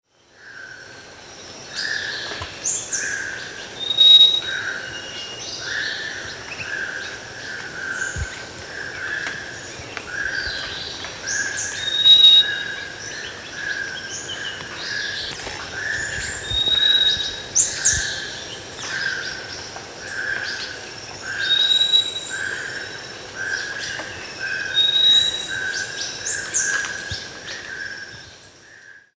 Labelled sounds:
Tawny-crowned Greenlet (Tunchiornis ochraceiceps)
- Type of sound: song
- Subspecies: bulunensis
- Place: Pichincha: Río Guaycuyacu, Ecuador
- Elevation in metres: 750
- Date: 2002-07-24